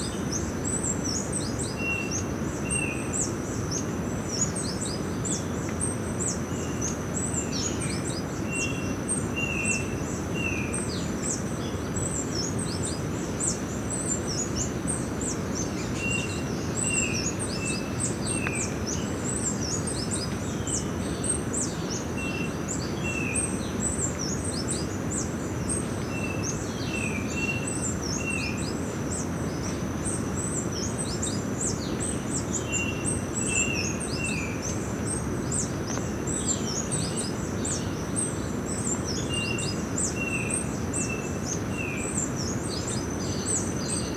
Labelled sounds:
Stripe-throated Hermit (Phaethornis striigularis)
- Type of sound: song